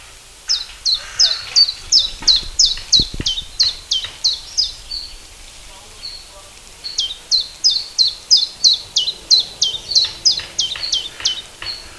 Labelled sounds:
Common Chiffchaff (Phylloscopus collybita)
- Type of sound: song
- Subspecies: collybita
- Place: Novaya Ropsha, Russian Federation
- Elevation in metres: 100
- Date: 2010-06-15 14:50